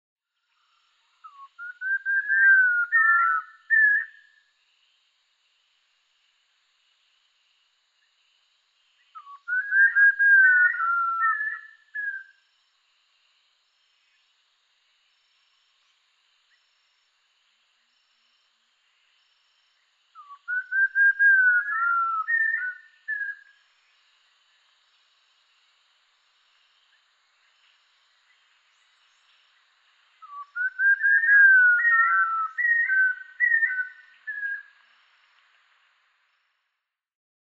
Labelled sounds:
Black-throated Wren-Babbler (Turdinus atrigularis)
- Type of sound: song
- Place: Kawag Danum, Sabah, Borneo, Malaysia
- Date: 2017-02-14 17:30